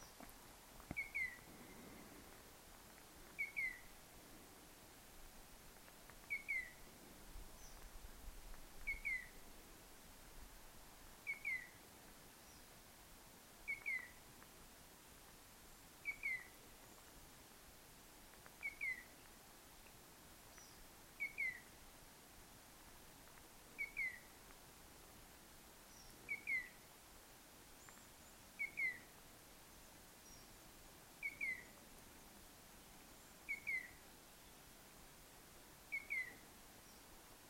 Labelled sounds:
Bolivian Antpitta (Grallaria cochabambae)
- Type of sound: song
- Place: Presa Corani, KM65 Villa Tunari road, dpto. Cochabamba, Bolivia
- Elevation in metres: 3213
- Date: 2011-09-26 08:16
- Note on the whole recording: Natural song. Distance to mic. 12m